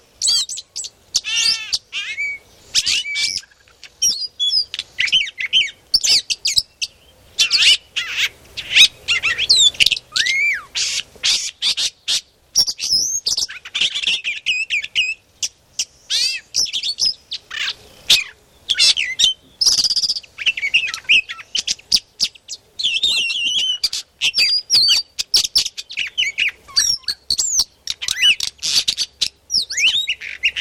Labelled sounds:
Mocking Cliff Chat (Thamnolaea cinnamomeiventris)
- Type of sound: song